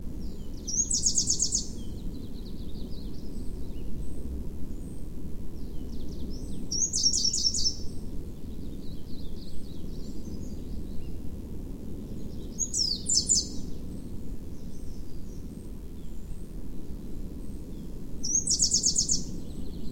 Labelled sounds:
Rufous-capped Brushfinch (Atlapetes pileatus)
- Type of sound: song
- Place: Mex DF entrance Desierto de los Leones, Mexico
- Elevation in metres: 2900
- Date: 2014-04-11 08:00